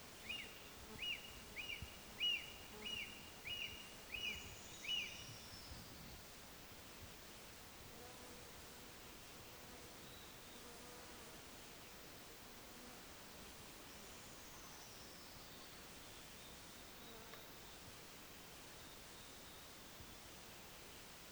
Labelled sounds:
Ornate Hawk-Eagle (Spizaetus ornatus)
- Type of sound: call